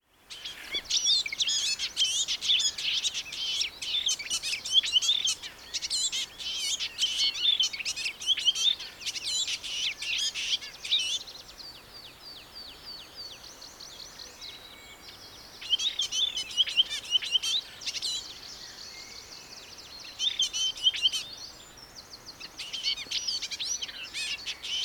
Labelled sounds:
Garden Warbler (Sylvia borin)
- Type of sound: Song
- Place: Trendlebere Down, Dartmoor, Devon, United Kingdom
- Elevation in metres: 135
- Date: 2012-05-13